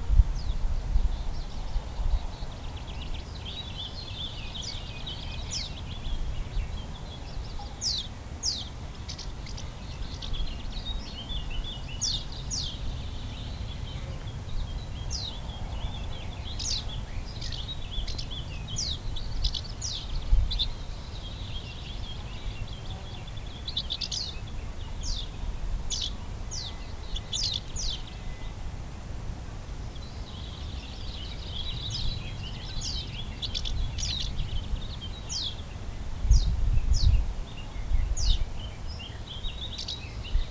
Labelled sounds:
Common House Martin (Delichon urbicum)